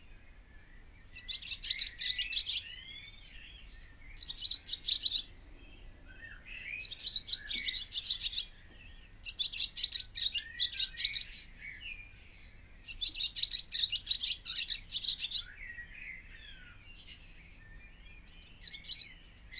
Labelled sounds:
Barn Swallow (Hirundo rustica)
- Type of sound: song